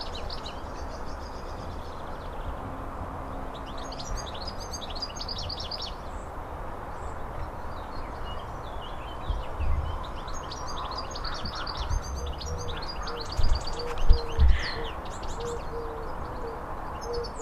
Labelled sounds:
European Goldfinch (Carduelis carduelis)